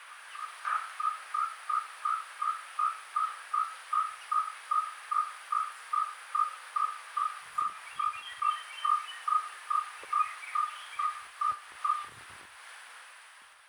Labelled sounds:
Yellow-rumped Tinkerbird (Pogoniulus bilineatus)
- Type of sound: song
- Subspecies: leucolaimus
- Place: Réserve Naturelle Communautaire de Dindefelo, Kédougou, Senegal
- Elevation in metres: 240
- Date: 2018-02-25 11:30
- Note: Fast "prrroop" song type. Fairly common in this area